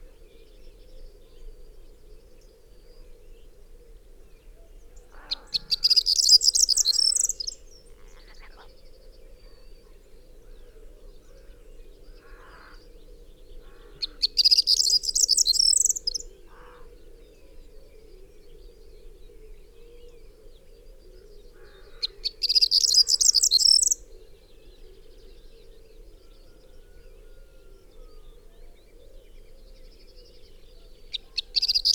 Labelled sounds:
Corn Bunting (Emberiza calandra)
- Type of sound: song